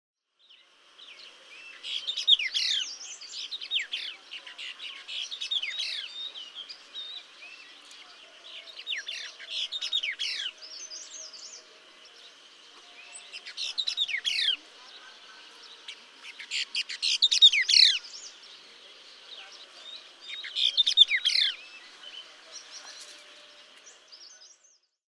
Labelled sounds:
Streaked Laughingthrush (Trochalopteron lineatum)
- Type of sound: song
- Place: Pangot, Uttarakhand, India
- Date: 2019-04-11 17:00